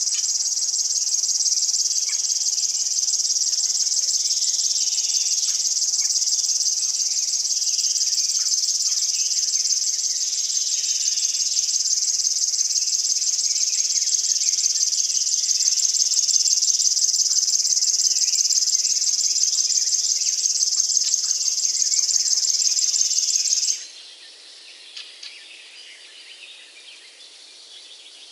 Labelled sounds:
River Warbler (Locustella fluviatilis)
- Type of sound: song